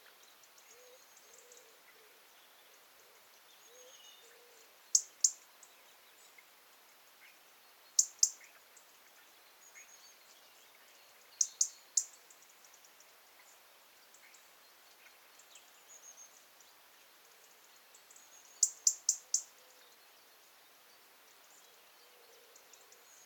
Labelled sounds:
European Robin (Erithacus rubecula)
- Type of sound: call